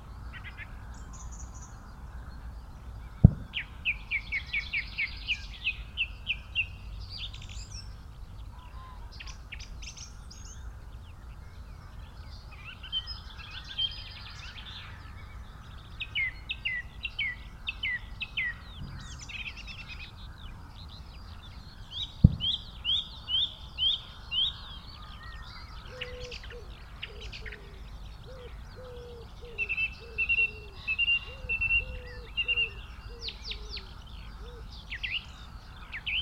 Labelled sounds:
Song Thrush (Turdus philomelos)
- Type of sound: song